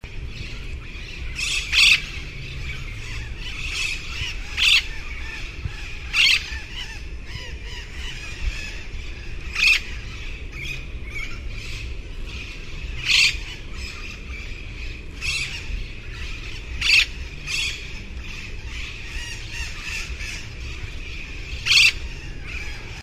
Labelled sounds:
Slender-billed Parakeet (Enicognathus leptorhynchus)
- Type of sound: call
- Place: Maullin, Chile
- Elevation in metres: 10
- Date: 2006-02-10
- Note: in a roost of more than 50 birds